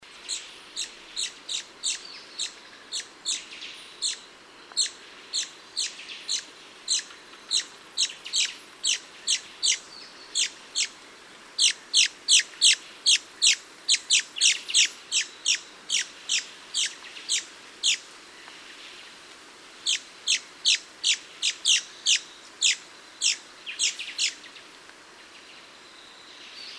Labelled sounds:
Dusky-tailed Antbird (Drymophila malura)
- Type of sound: call
- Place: Intervales State Park. Carmo road, Brazil
- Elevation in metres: 900
- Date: 2004-04-07 08:03